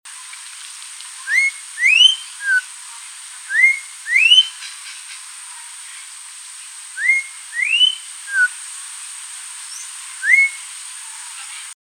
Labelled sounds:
Orange-backed Troupial (Icterus croconotus)
- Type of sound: song
- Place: Passo do Lontra, Pantanal de Miranda, MS, Brazil
- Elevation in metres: 90
- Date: 2014-08-18 10:00